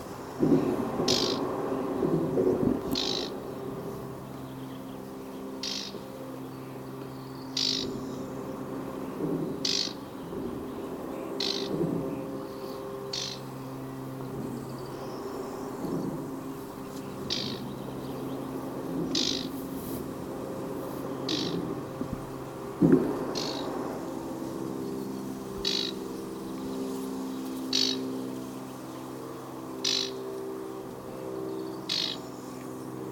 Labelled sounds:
Marsh Warbler (Acrocephalus palustris)